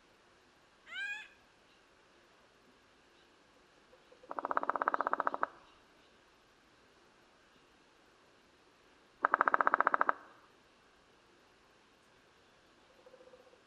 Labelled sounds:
Acorn Woodpecker (Melanerpes formicivorus)